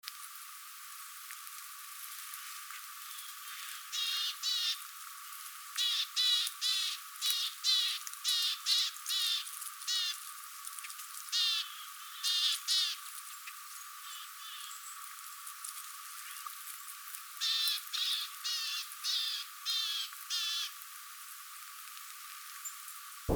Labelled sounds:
Willow Tit (Poecile montanus)
- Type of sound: call
- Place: Cheboksary, gorod Cheboksary, Республика Чувашская - Чувашия, Russian Federation
- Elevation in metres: 190
- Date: 2014-04-01 13:30